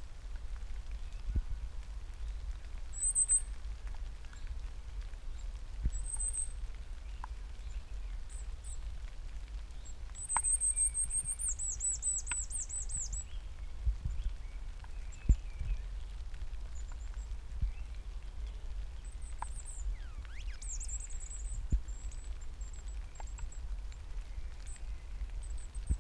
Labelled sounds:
Common Firecrest (Regulus ignicapilla)
- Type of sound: song